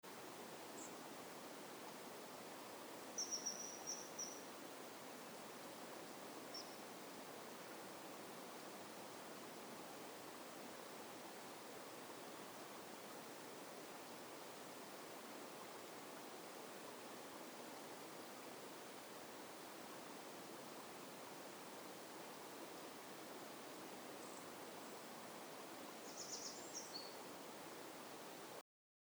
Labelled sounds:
Common Kingfisher (Alcedo atthis)
- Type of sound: flight call
- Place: Bobingen / Schwettinger -in Bayern, Germany
- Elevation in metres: 516
- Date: 2018-11-10